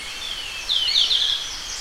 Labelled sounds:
Golden-faced Tyrannulet (Zimmerius chrysops)
- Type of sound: song
- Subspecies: chrysops
- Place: Finca Monteverde at Olinda II, Merida, Venezuela
- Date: 2000-07-26 06:00
- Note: ID certainty 100%. (Archiv. tape 112 side B track 4 seq. A)